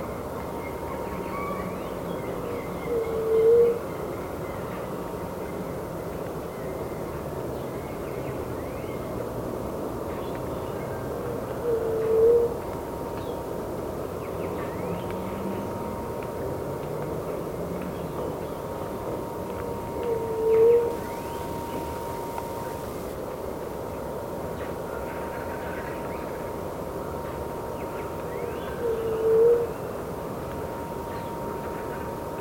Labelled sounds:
White-tipped Dove (Leptotila verreauxi)
- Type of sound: song